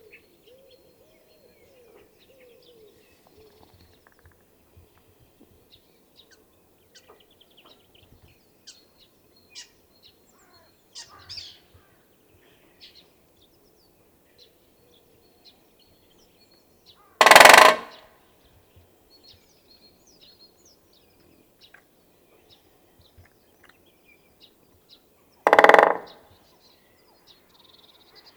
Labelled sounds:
Great Spotted Woodpecker (Dendrocopos major)
- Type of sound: drumming